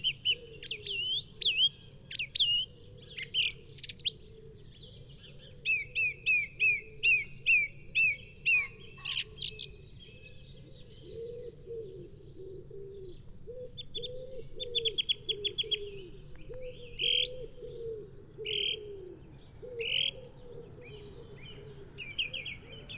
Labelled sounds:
Song Thrush (Turdus philomelos)
- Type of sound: song